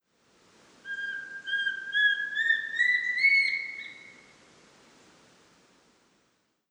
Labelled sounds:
Eurasian Pygmy Owl (Glaucidium passerinum)
- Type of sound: song
- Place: Överrödå, Umeå, Västerbottens län, Sweden
- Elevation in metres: 280
- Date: 2021-10-10 06:00